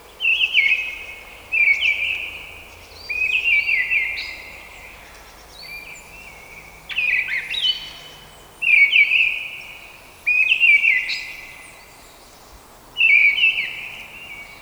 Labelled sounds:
Mistle Thrush (Turdus viscivorus)
- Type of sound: song